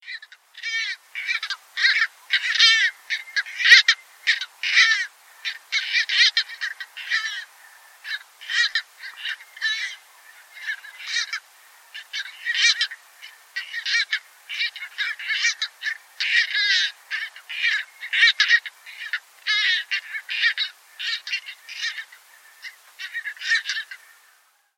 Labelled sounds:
White-bellied Bustard (Eupodotis senegalensis)
- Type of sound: call
- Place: Near Martindale, Eastern Cape, South Africa
- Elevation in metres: 240
- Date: 2021-08-21 09:35
- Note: Calls from a small group in a patch of open grassland